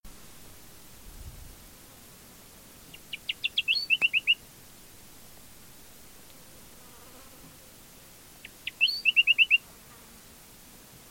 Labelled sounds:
Layard's Warbler (Curruca layardi)
- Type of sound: call
- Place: Central Karoo DC, Central Karoo DC, Western Cape, South Africa
- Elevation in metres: 1100
- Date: 2015-10-15 15:30